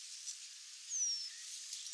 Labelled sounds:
Eurasian Penduline Tit (Remiz pendulinus)
- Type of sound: call
- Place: D779, Étang de Charnier, Étang de Crey, Camargue, France
- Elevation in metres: 0
- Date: 2022-02-12 15:00